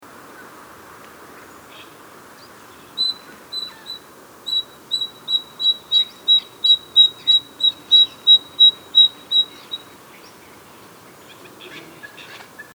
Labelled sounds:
Eastern Spinebill (Acanthorhynchus tenuirostris)
- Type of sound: call
- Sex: male
- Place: Highfield Road (near Ambleside), Devonport City Council, Tasmania, Australia
- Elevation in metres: 40
- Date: 2019-08-24 9:00